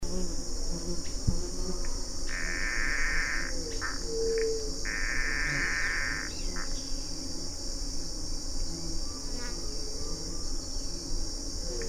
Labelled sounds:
Mato Grosso Antbird (Cercomacra melanaria)
- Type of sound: song
- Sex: male
- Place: Miranda, MS. Refúgio da Ilha, Brazil
- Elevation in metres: 110
- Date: 2013-10-11 16:40